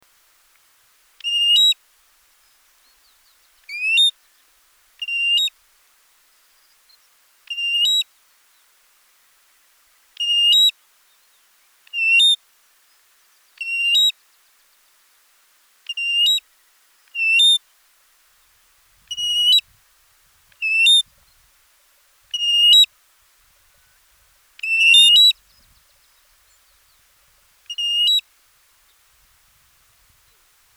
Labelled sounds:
American Golden Plover (Pluvialis dominica)
- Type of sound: call
- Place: Denali Highway MP13-41, Valdez-Cordova County (near Delta Junction), Alaska, United States
- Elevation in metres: 850
- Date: 2015-06-08 08:03